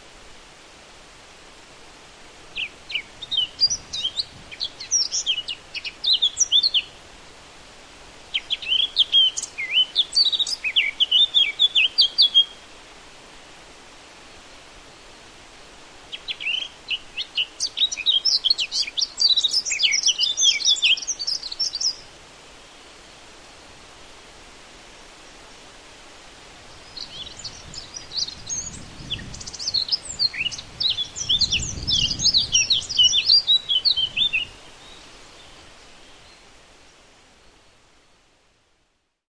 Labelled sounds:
Eurasian Blackcap (Sylvia atricapilla)
- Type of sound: song